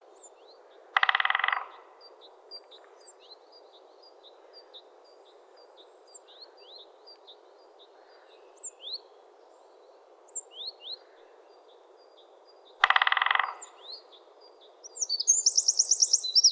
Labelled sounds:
Great Spotted Woodpecker (Dendrocopos major)
- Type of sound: drumming
- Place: Siebentischwald, Augsburg, Bavarian Swabia, Bavaria, Germany
- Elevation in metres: 500
- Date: 2014-02-17 08:30